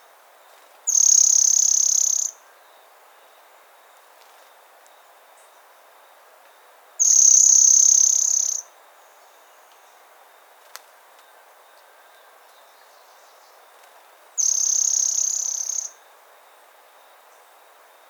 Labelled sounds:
White-sided Flowerpiercer (Diglossa albilatera)
- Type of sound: song
- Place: Ibague, Tolima, Corregimiento de Juntas, Reserva Forestal El Palmar, Colombia
- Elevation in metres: 2600
- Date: 2020-08-26 10:30